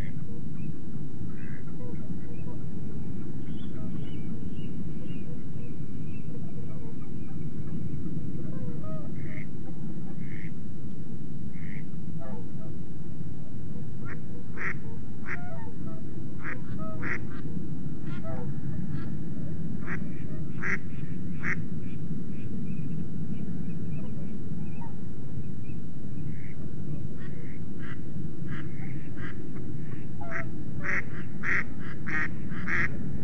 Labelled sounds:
Mallard (Anas platyrhynchos)
- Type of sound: call